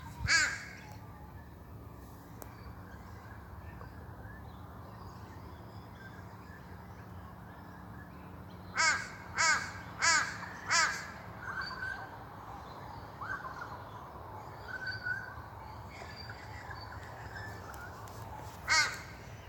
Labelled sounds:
Torresian Crow (Corvus orru)
- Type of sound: call
- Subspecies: cecilae
- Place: Aspley, Brisbane City, Queensland, Australia
- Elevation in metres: 30
- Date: 2021-04-02 06:16
- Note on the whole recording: calls given with a wing flick